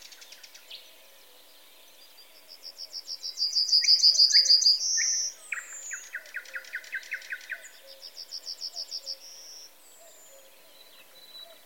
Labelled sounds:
Thrush Nightingale (Luscinia luscinia)
- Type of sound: song